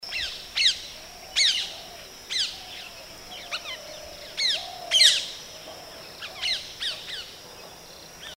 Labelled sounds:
Rose-ringed Parakeet (Psittacula krameri)
- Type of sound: flight call
- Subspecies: borealis
- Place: Tea plantation, Golaghat, Assam, India
- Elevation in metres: 80
- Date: 2012-11-24 11:00
- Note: Several birds in flight over the tea estate